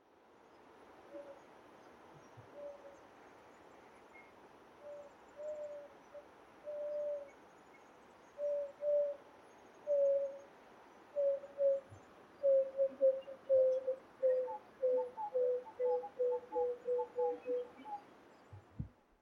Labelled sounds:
Black-billed Wood Dove (Turtur abyssinicus)
- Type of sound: song
- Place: Diembéring (dunes), Oussouye, Casamance, Senegal
- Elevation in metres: 5
- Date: 2016-10-13 18:00